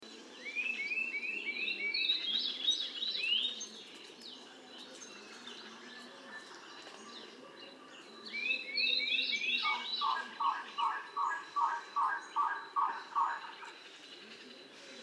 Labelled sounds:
Bright-rumped Attila (Attila spadiceus)
- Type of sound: call
- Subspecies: pacificus
- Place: Tecuitata (pueblo), Nayarit, Mexico
- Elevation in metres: 500
- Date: 2019-04-27 07:45